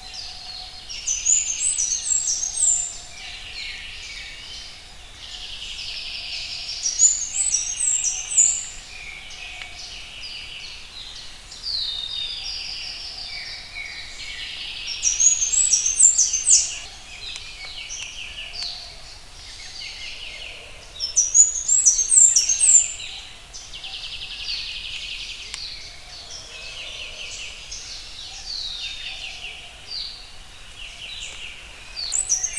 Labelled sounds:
Orange-billed Sparrow (Arremon aurantiirostris)
- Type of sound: song